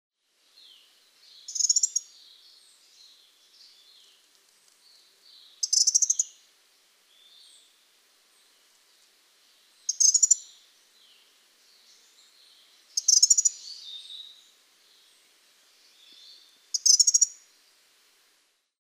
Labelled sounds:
African Dusky Flycatcher (Muscicapa adusta)
- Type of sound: call
- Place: Grootvaderbosch Nature reserve, Western Cape, South Africa
- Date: 2017-09-28 11:00